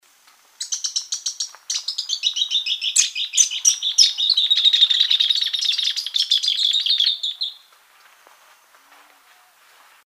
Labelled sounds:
Russet-mantled Softtail (Thripophaga berlepschi)
- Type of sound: song
- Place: Abra Barro Negro, Peru
- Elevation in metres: 3300
- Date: 2010-12-21